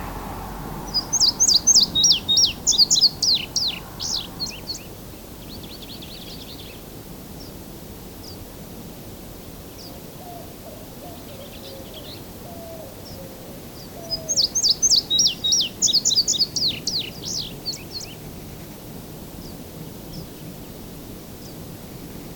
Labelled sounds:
Indigo Bunting (Passerina cyanea)
- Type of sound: song
- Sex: male
- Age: adult
- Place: Mt. Lemmon at Shooting Range, Pima County, Arizona, United States
- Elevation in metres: 1200
- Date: 2020-06-09 07:00